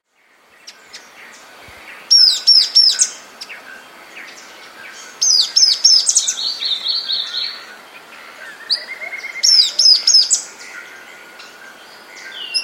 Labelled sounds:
Cherry-throated Tanager (Nemosia rourei)
- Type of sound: song
- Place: Mata dos Caetés, Vargem Alta, Espírito Santo, Brazil
- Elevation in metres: 1200
- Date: 2016-11-11 07:00
- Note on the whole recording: Two takes on the recording